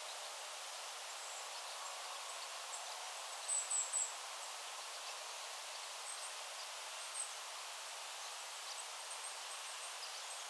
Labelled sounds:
Goldcrest (Regulus regulus)